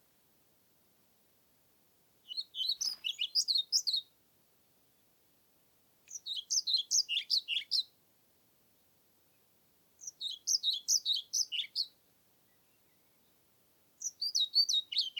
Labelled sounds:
European Pied Flycatcher (Ficedula hypoleuca)
- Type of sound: song